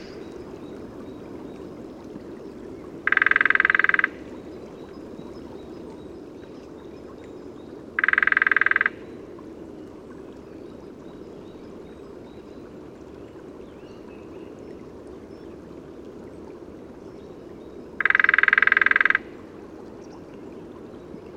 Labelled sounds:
Lesser Spotted Woodpecker (Dryobates minor)
- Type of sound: drumming